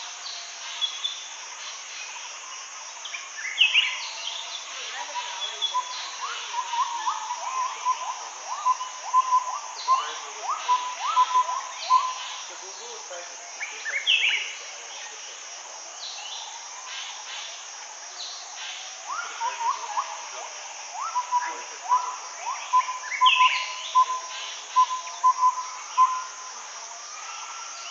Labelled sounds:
Collared Owlet (Taenioptynx brodiei)
- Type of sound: song